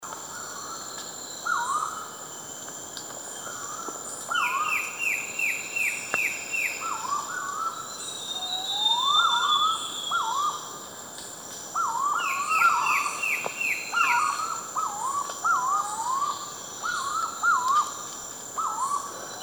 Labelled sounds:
Purple-throated Fruitcrow (Querula purpurata)
- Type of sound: call
- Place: Trilha do Buritizal - Serra do Viruá - Parque Nacional do Viruá, Brazil
- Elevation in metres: 90
- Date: 2010-08-07 08:30